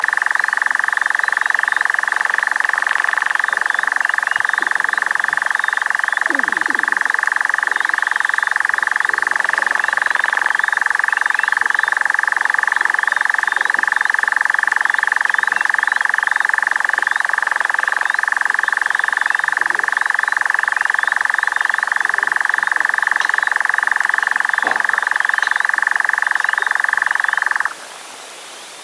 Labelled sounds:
Plain Nightjar (Caprimulgus inornatus)
- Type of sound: song
- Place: Tanguiéta, Atakora, Benin
- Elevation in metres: 240
- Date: 2014-03-15 05:28
- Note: At Pendjari Lodge. Recorded with Olympus LS-11 and Sennheiser ME67